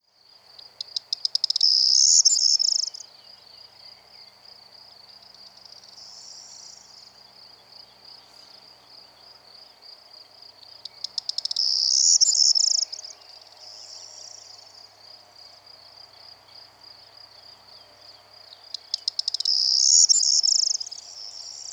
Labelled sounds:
Corn Bunting (Emberiza calandra)
- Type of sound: song
- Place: Cordes-sur-Ciel, Tarn, Occitanie, France
- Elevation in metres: 300
- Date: 2020-05-26 20:40